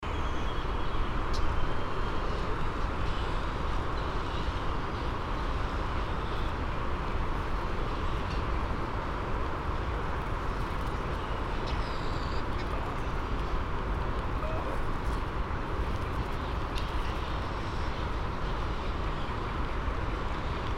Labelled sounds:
Bonin Petrel (Pterodroma hypoleuca)
- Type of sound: call, flight call
- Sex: female, male
- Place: Sand Island Midway Atoll, United States
- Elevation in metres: 10
- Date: 2012-03-18 03:11